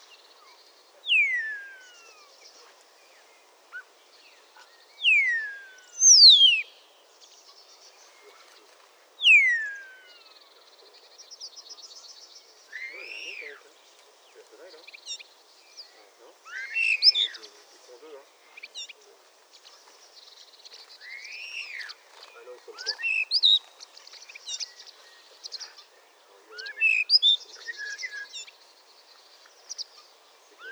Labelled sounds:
Common Starling (Sturnus vulgaris)
- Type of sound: imitation, song
- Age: adult
- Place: Arrondissement de Prades (near Arboussols), Pyrénées-Orientales, Occitanie, France
- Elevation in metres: 600
- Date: 2022-03-23 8:40
- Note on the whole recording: Tascam DR05X - Dodotronic Stéréo AOM5024L parabole. With mimicry of Buteo buteo